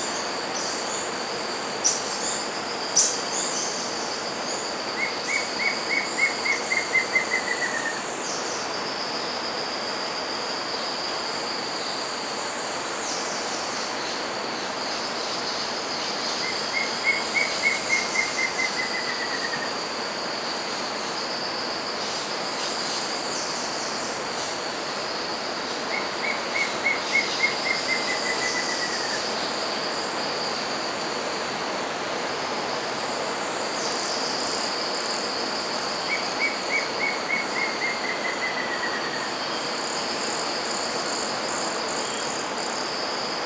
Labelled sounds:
Spot-breasted Antvireo (Dysithamnus stictothorax)
- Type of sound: song